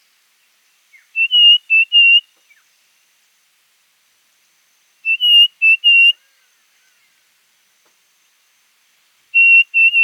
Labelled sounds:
Rufous-naped Lark (Mirafra africana)
- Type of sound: song